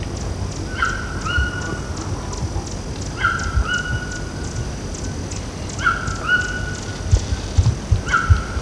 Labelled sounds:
Sapphire-spangled Emerald (Chionomesa lactea)
- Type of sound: song
- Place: Cocha Cashu Biological Station, Manu National Park, Peru
- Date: 2001-08-24
- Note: Certainty: 80%. series of disyllabic calls with loud, white-throated toucan in background. Habitat: Evergreen lowland forest, Flood plain forest. Ref: CC4A162